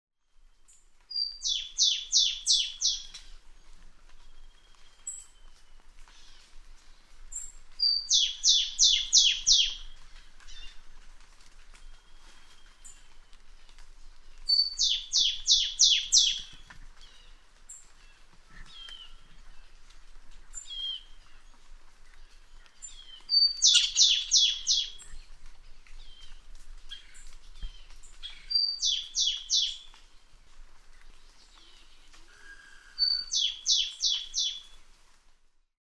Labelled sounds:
Green-backed Sparrow (Arremonops chloronotus)
- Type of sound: song
- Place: PN Tikal, Petén, Guatemala
- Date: 2024-02-19 07:00